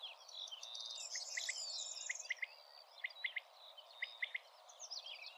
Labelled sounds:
Common Quail (Coturnix coturnix)
- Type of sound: song
- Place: Dahme-Spreewald (near Heidesee), Brandenburg, Germany
- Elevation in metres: 40
- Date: 2020-05-29 05:25